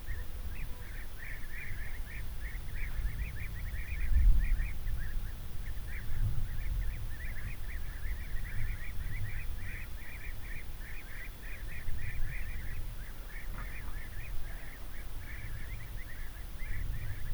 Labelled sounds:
European Bee-eater (Merops apiaster)
- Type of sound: flight call